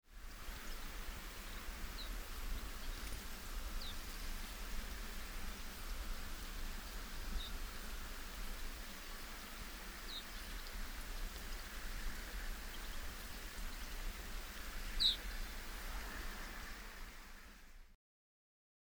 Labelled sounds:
Common Reed Bunting (Emberiza schoeniclus)
- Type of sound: flight call
- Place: Gmina Dzierzgowo, Mława County, Masovian Voivodeship, Poland
- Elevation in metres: 140
- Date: 2018-11-06 10:00